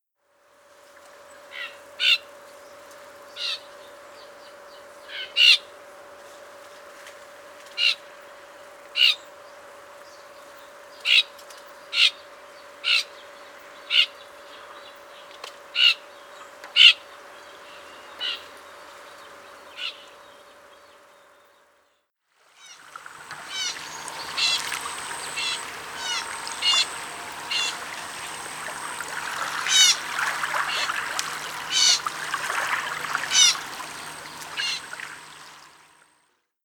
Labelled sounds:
Great Reed Warbler (Acrocephalus arundinaceus)
- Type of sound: call, juvenile?
- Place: Maraschina, Peschiera del Garda, Verona, Veneto, Italy
- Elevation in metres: 70
- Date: 2012-08-25 09:30